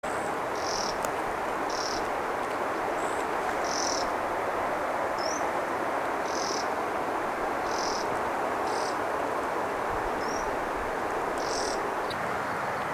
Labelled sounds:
Taiga Flycatcher (Ficedula albicilla)
- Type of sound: alarm call, call
- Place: Momskiy Natsional'nyy Ulus, Sakha Republic, Russian Federation
- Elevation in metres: 340
- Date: 2021-07-08 07:00